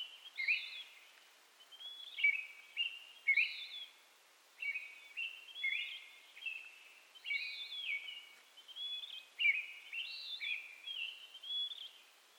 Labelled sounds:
American Robin (Turdus migratorius)
- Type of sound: song